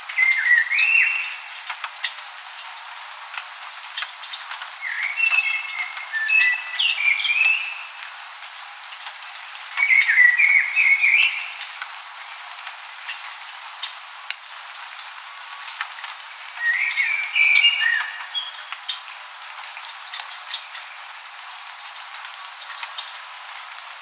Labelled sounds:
Common Blackbird (Turdus merula)
- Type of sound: song